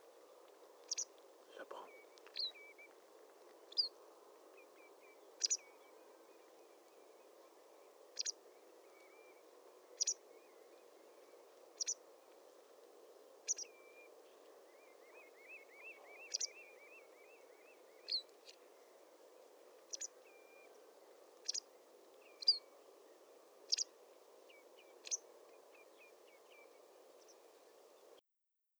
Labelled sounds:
White Wagtail (Motacilla alba)
- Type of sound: call
- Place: Arrondissement des Sables-d'Olonne (near Notre-Dame-de-Monts), Vendée, Pays de la Loire, France
- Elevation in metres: 0
- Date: 2021-04-08 18:57